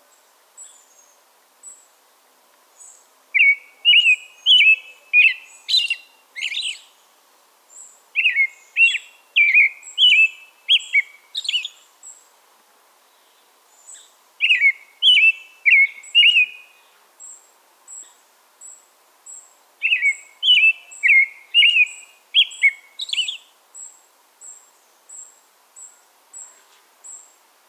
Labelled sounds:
American Robin (Turdus migratorius)